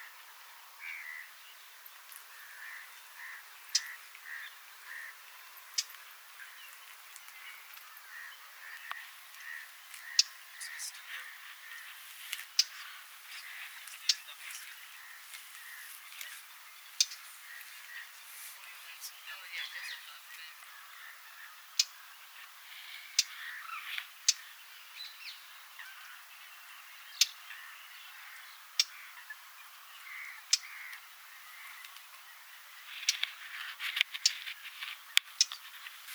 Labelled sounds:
Paddyfield Warbler (Acrocephalus agricola)
- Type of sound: call